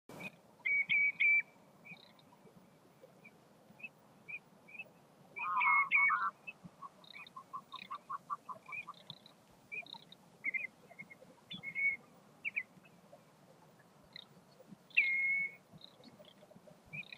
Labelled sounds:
Common Redshank (Tringa totanus)
- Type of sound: alarm call, call
- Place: Oder-Spree (near Storkow (Mark)), Brandenburg, Germany
- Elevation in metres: 40
- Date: 2019-04-15 04:57